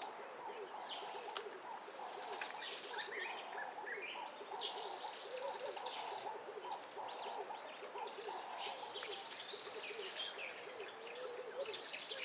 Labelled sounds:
African Firefinch (Lagonosticta rubricata)